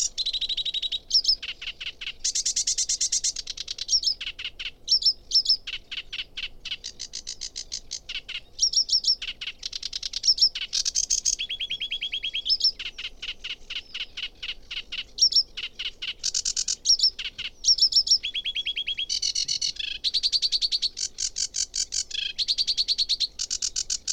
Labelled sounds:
Sedge Warbler (Acrocephalus schoenobaenus)
- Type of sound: song